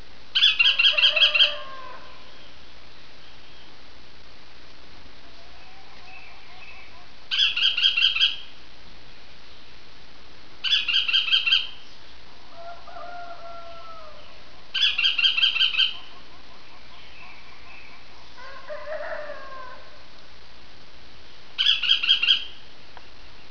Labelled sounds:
White-eyed Foliage-gleaner (Automolus leucophthalmus)
- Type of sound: song
- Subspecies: leucophthalmus
- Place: Rio Bonito de Baixo - Nova Friburgo - RJ, Brazil
- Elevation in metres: 850
- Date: 2014-08-24 08:30